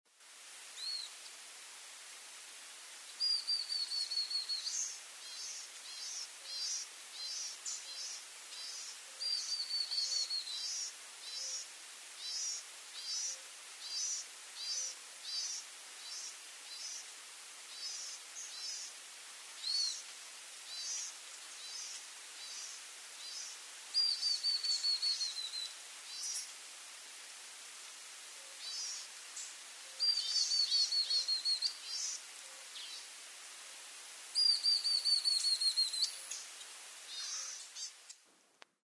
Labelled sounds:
Yellow-bellied Tyrannulet (Ornithion semiflavum)
- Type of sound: song
- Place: La Flor, Nicaragua
- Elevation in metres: 0
- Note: score for descending high pitched song